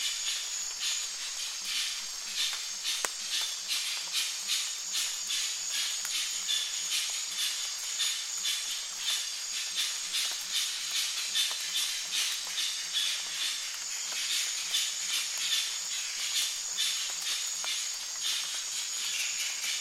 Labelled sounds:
Grey-winged Trumpeter (Psophia crepitans)
- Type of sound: call
- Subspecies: napensis
- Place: Alto Japurá, margem direita., Brazil
- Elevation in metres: 90
- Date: 2014-08-31 07:00
- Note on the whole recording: High Japurá, right bank. 65 km from Vila Bittencourt at the border. A flock of about 6-8 individuals